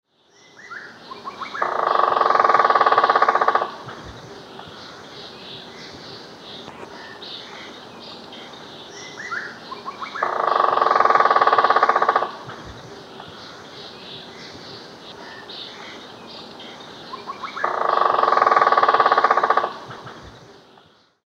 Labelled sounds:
Pale-headed Woodpecker (Gecinulus grantia)
- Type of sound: drumming
- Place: Cat Tien National Park, Cochinchina, Vietnam
- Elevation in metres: 100